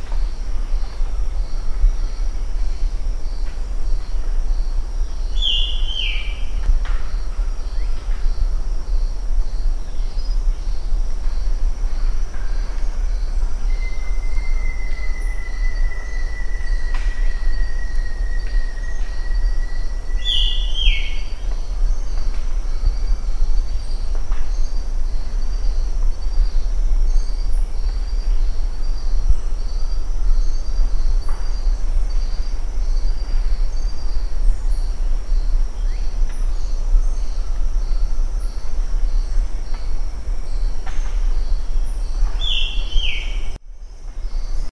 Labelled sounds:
Ringed Antpipit (Corythopis torquatus)
- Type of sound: song